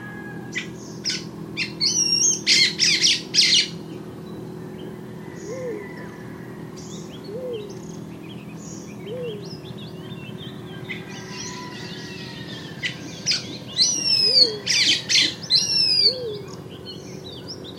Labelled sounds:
Streak-breasted Bulbul (Hypsipetes siquijorensis)
- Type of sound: song
- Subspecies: siquijorensis
- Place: San Juan, Siquijor, Central Visayas, Philippines
- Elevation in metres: 10
- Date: 2016-05-19 06:30